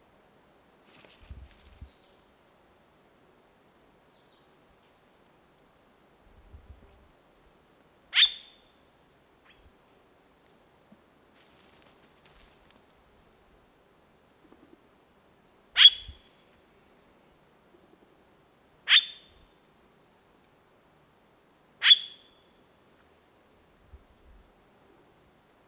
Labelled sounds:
Unicolored Jay (Aphelocoma unicolor)
- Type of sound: call